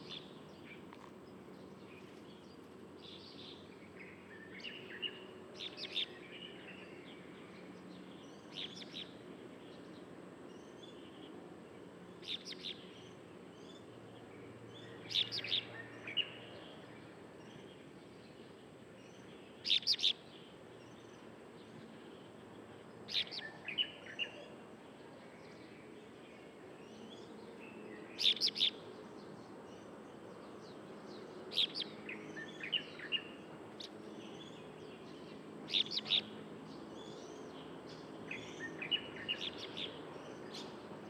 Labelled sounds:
Black Bulbul (Hypsipetes leucocephalus)
- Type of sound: song